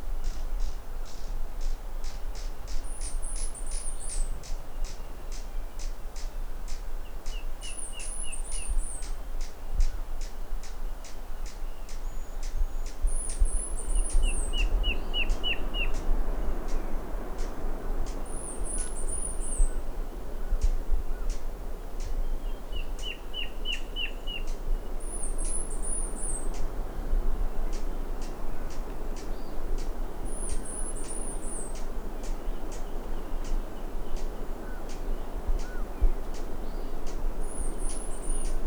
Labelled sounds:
Rufous-breasted Antpitta (Grallaricula leymebambae)
- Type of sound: subsong
- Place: Reserva Geobotánico Pululahua, Pichincha, Ecuador
- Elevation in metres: 2300
- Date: 2022-12-05 05:58